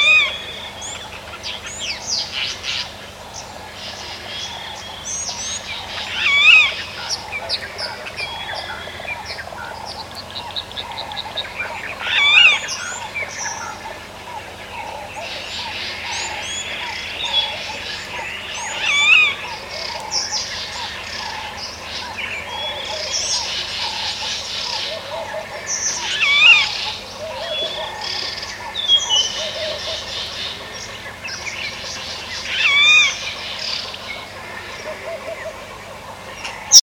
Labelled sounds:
Golden-tailed Woodpecker (Campethera abingoni)
- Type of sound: call